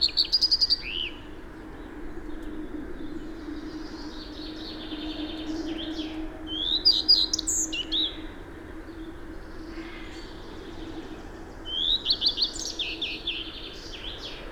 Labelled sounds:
Common Redstart (Phoenicurus phoenicurus)
- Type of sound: song